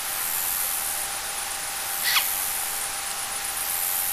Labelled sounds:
Common Snipe (Gallinago gallinago)
- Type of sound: nocturnal flight call
- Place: Saint-Vincent-sur-Jard, Vendée, Pays de la Loire, France
- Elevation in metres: 10
- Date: 2020-09-11 00:17
- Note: SM4 High pass filter 1 kHz Pre-Amp 26 dB Gai, 16 dB